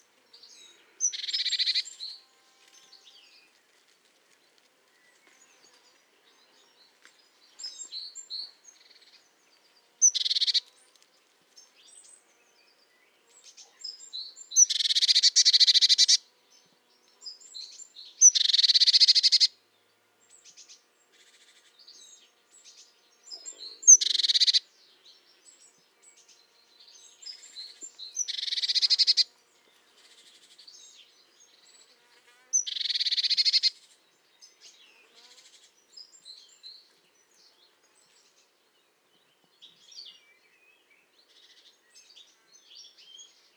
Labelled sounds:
Eurasian Blue Tit (Cyanistes caeruleus)
- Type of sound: alarm call, chatter
- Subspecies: ogliastrae
- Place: Rogliano, Haute-Corse, Corse, France
- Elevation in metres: 0
- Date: 2019-04-13 07:00